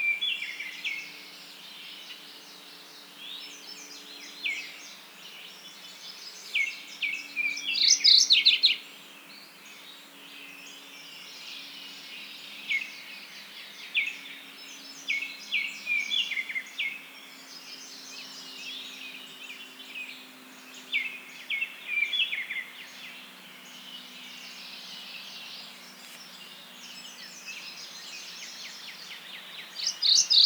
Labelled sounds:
Mourning Warbler (Geothlypis philadelphia)